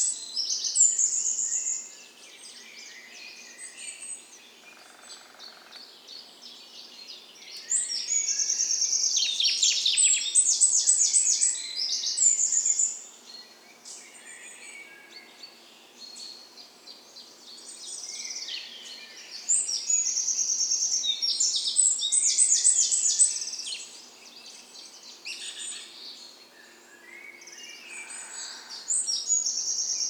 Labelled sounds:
Eurasian Wren (Troglodytes troglodytes)
- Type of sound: song